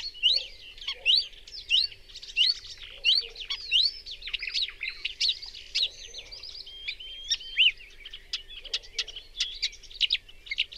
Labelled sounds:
Marsh Warbler (Acrocephalus palustris)
- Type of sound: song